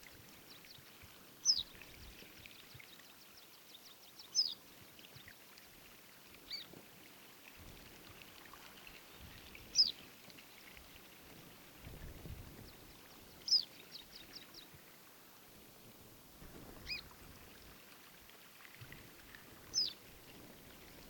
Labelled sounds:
Western Yellow Wagtail (Motacilla flava)
- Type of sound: song
- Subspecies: thunbergi
- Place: Stor-Härjån, Vedungsfjällen, Härjedalen, Sweden
- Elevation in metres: 900
- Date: 2019-06-17 10:14